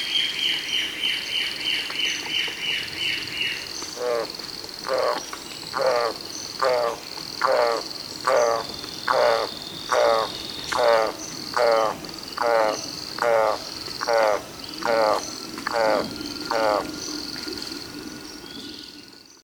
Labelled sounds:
Spot-billed Toucanet (Selenidera maculirostris)
- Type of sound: song